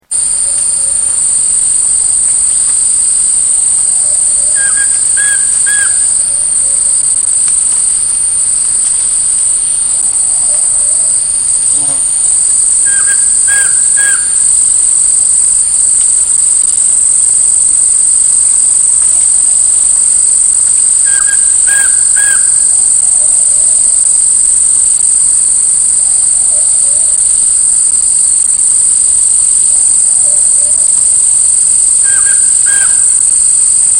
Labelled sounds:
Collared Trogon (Trogon collaris)
- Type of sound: song
- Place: Sachavacayoc Lodge, Tambopata, Peru
- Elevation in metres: 270
- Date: 2003-09-27 14:00